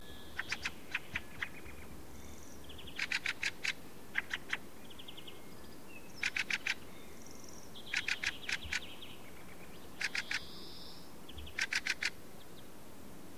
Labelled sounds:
Fieldfare (Turdus pilaris)
- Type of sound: Song
- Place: Straumsbukta, Norway
- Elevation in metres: 40
- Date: 2011-04-25 06:30
- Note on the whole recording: Behringer C2 in telinga